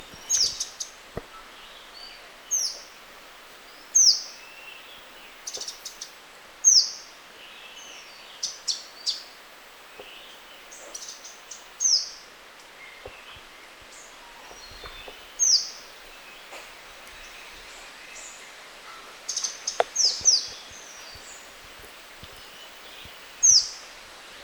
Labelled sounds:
Crimson-backed Sunbird (Leptocoma minima)
- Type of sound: call
- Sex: male
- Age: adult
- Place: Porora, India
- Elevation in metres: 50
- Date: 2023-04-08 14:25
- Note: Foraging in the foliage